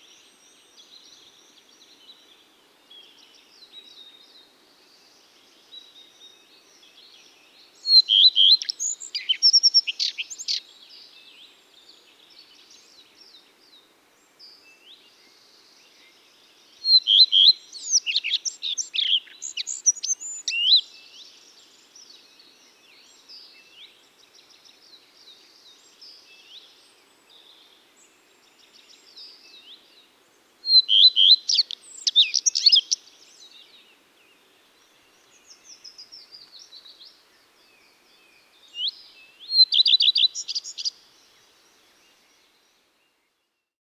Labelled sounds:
Common Redstart (Phoenicurus phoenicurus)
- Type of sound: song